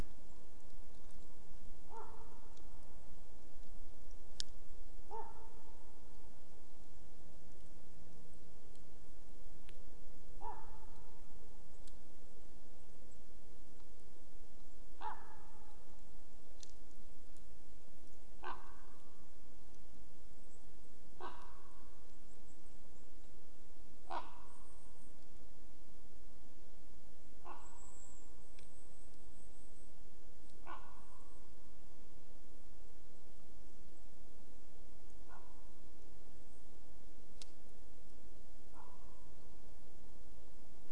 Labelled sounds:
Northern Raven (Corvus corax)
- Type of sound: flight call
- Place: Stolowe Mts. National Park, kłodzki, Województwo dolnośląskie, Poland
- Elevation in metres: 700
- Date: 2020-03-31 7:30
- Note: SM4, spruce forest